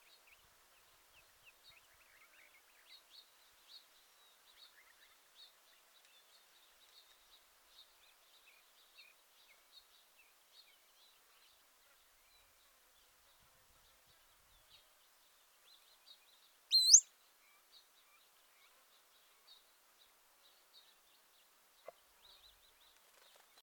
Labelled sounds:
Pacific-slope Flycatcher (Empidonax difficilis)
- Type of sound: call